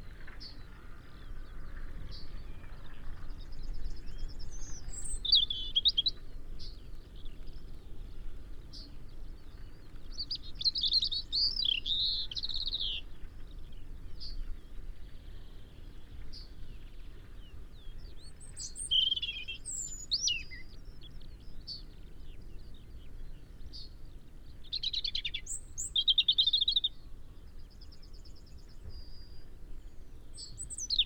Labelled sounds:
European Robin (Erithacus rubecula)
- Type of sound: song